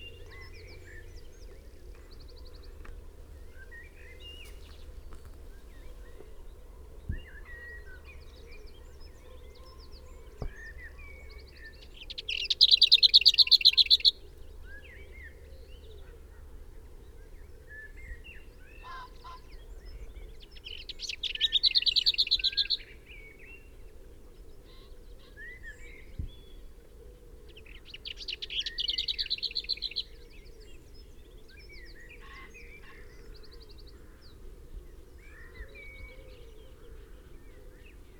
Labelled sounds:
Lesser Whitethroat (Curruca curruca)
- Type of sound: song